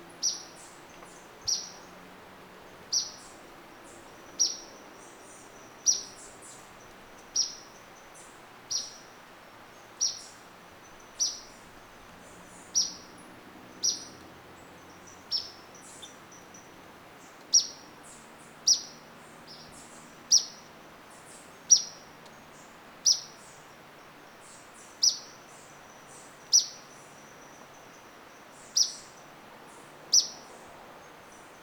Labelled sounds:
Ornate Flycatcher (Myiotriccus ornatus)
- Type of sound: song